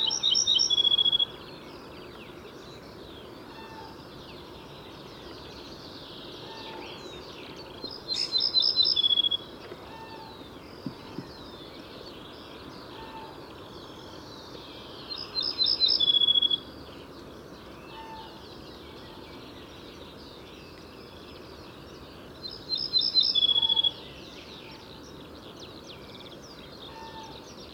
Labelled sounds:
Ortolan Bunting (Emberiza hortulana)
- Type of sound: song